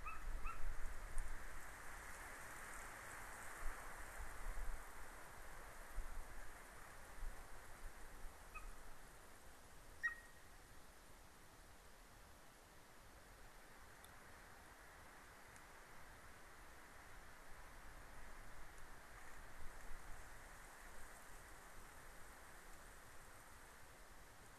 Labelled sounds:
Golden Eagle (Aquila chrysaetos)